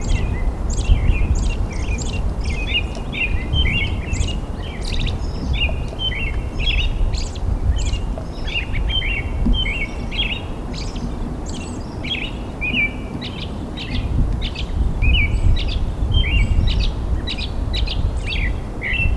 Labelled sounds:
American Robin (Turdus migratorius)
- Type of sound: song